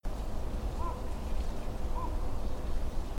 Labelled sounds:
Eurasian Bittern (Botaurus stellaris)
- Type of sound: flight call, nocturnal flight call
- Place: bernissart, Belgium
- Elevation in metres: 20
- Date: 2020-08-24 05:00